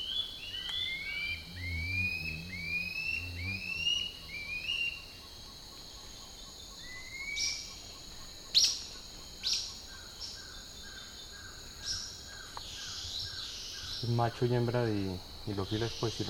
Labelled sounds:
Common Scale-backed Antbird (Willisornis poecilinotus)